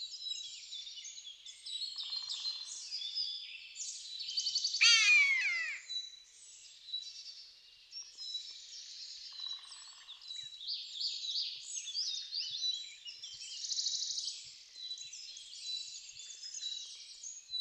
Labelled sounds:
Common Buzzard (Buteo buteo)
- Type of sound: call